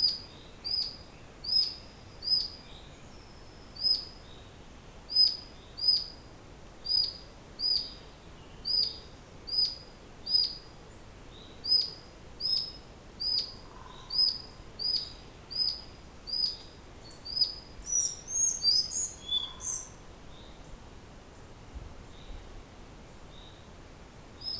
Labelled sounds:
Collared Flycatcher (Ficedula albicollis)
- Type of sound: song